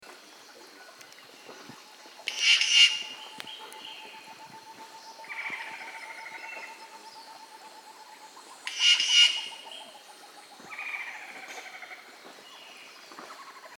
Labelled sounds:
Short-tailed Antthrush (Chamaeza campanisona)
- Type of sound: song
- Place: Camp one, Tanager camp, Ucayali Region, Peru
- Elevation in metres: 1700
- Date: 2013-09-30 06:03
- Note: ID confirmed by Dan Lane